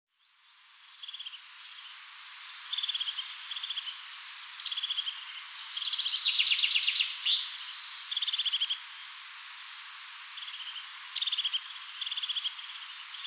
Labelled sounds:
European Crested Tit (Lophophanes cristatus)
- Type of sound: song
- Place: Leenderbos, Netherlands
- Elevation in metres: 0
- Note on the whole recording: from:"Zangvogels in het Leenderbos", 2002, Rombout de Wijs